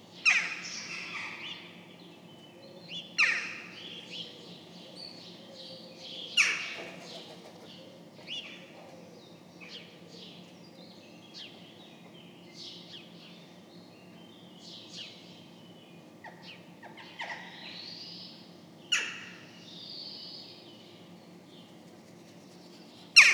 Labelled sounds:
Western Jackdaw (Coloeus monedula)